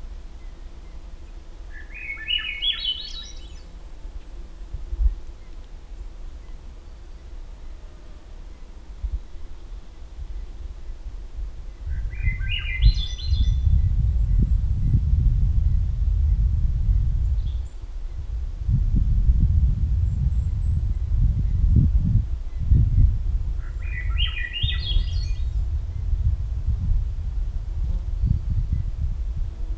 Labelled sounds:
Swainson's Thrush (Catharus ustulatus)
- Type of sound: song